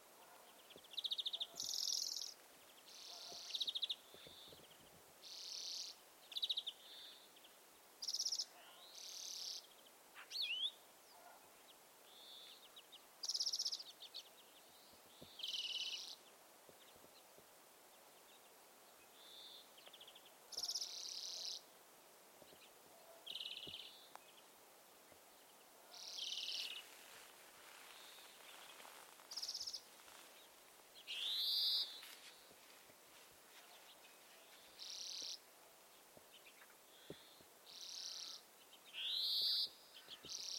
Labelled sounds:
Arctic Redpoll (Acanthis hornemanni)